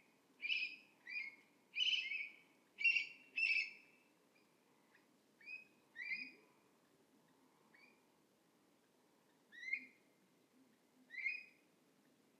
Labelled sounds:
Eurasian Stone-curlew (Burhinus oedicnemus)